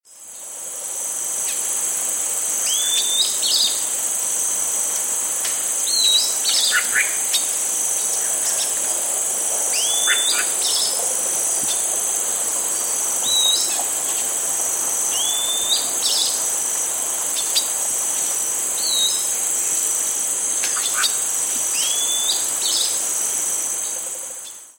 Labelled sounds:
Rusty-margined Flycatcher (Myiozetetes cayanensis)
- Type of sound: call
- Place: Roura, Beauséjour, French Guiana
- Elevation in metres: 110
- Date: 2019-10-28 08:00